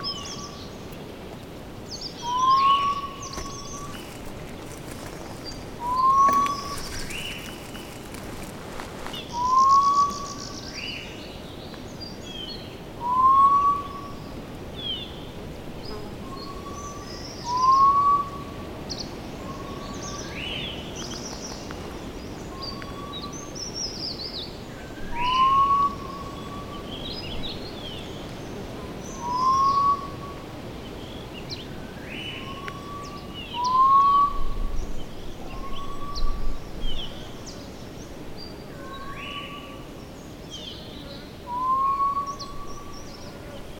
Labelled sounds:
Hill Partridge (Arborophila torqueola)
- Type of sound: call